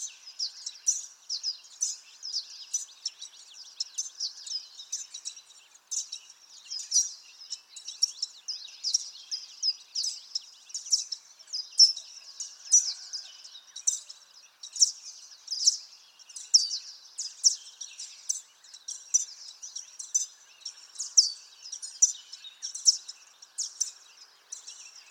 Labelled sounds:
Striped Sparrow (Oriturus superciliosus)
- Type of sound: dawn song